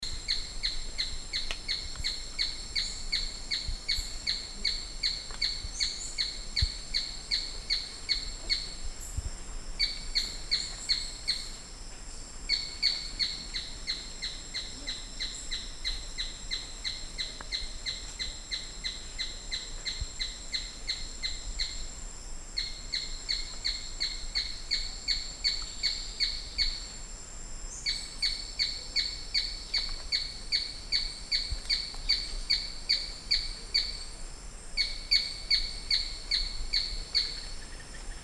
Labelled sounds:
Western Woodhaunter (Automolus virgatus)
- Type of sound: call
- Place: El Chorogo, Puerto Armuelles, Chiriquí, Panama
- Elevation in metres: 300
- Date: 2010-02-15